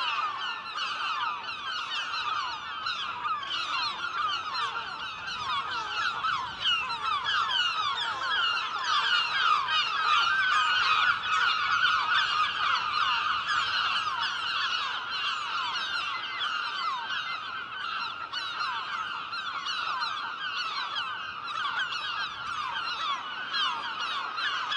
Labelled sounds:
European Herring Gull (Larus argentatus)
- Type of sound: call